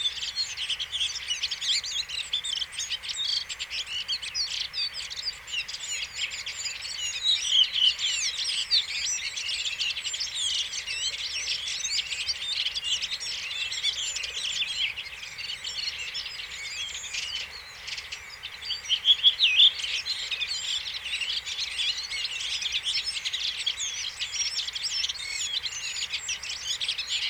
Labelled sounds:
Redwing (Turdus iliacus)